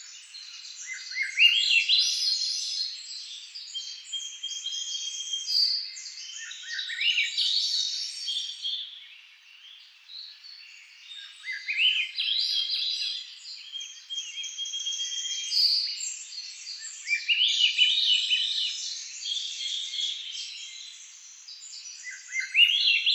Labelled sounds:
Swainson's Thrush (Catharus ustulatus)
- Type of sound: song